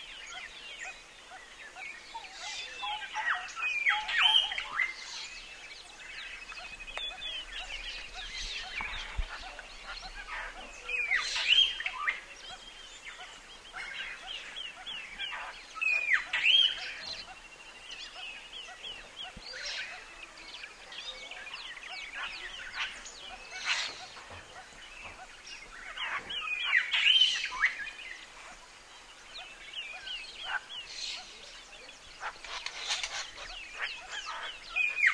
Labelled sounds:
Lilac-breasted Roller (Coracias caudatus)
- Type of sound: call
- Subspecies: caudatus
- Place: Rwakobo Lodge, Uganda
- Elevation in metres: 1325
- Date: 2015-09-11 08:54
- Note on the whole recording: The not so well-separated crow/parrot-like calls that go "argh-argh."